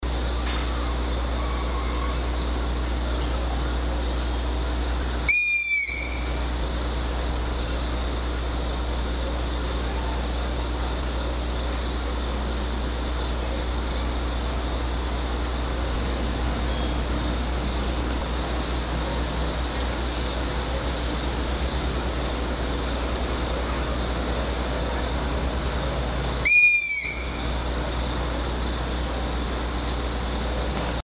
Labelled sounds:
Striped Owl (Asio clamator)
- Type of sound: call
- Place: Conjunto Residencial Altos de San Jorge, Florencia, Caquetá, Colombia
- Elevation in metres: 360
- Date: 2022-03-05 21:00